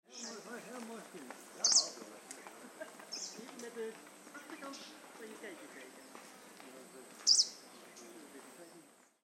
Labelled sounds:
Greenish Warbler (Phylloscopus trochiloides)
- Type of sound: call
- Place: Mudumalai Wildlife Sanctuary & National Park, Tamil Nadu, India
- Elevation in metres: 500
- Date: 2014-11-23 14:40